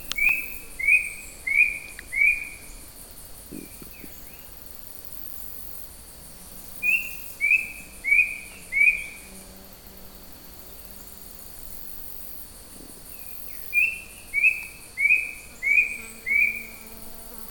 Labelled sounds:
Rusty-breasted Cuckoo (Cacomantis sepulcralis)
- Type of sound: song
- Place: Mt Dulang Dulang Mindanao, Philippines
- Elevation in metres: 2150
- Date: 2018-05-22 08:30